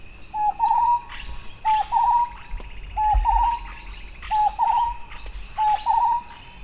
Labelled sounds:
Starred Wood Quail (Odontophorus stellatus)
- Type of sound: song
- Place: CICRA, PE, Peru
- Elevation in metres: 350
- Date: 2007-11-06 06:00
- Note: track T1503. Habitat: Bamboo. Weather: Warm, cloudy. Distance to observer: 15m. Id-ed by: Voice. Sex of main vocalizer: ?. Number vocalizing: 2 to 3